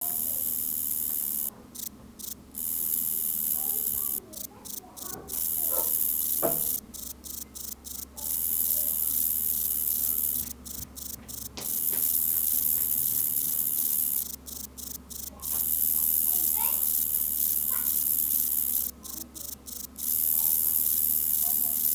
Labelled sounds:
Grey Bush-Cricket (Platycleis albopunctata)
- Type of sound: calling song
- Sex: male
- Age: adult
- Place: Duin en Kruidberg, Netherlands
- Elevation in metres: 10
- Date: 1993-09-03
- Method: studio recording
- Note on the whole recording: 1m, roep, gestoord door Mroes, bijgeluid, 22°C, setting:10